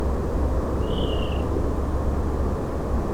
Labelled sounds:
Water Rail (Rallus aquaticus)
- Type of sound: flight call, nocturnal flight call
- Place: Great Britain (near Winchester), Hampshire, England, United Kingdom
- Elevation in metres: 40
- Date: 2020-10-20 21:35